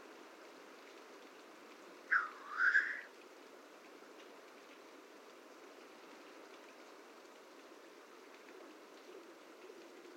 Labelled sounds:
Black Grouse (Lyrurus tetrix)
- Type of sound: song